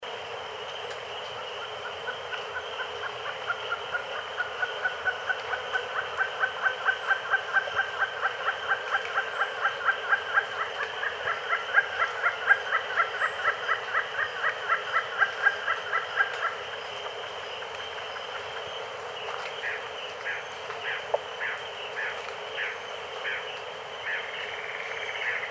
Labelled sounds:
White-collared Kite (Leptodon forbesi)
- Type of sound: song
- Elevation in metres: 130
- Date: 2020-10-17 09:30